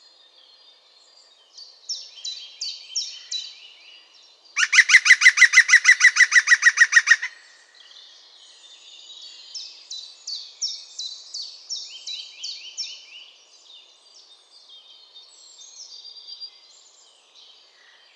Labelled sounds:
European Green Woodpecker (Picus viridis)
- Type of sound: song